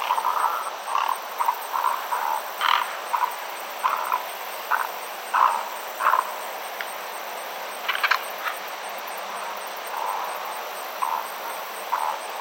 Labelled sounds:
Great Egret (Ardea alba)
- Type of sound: call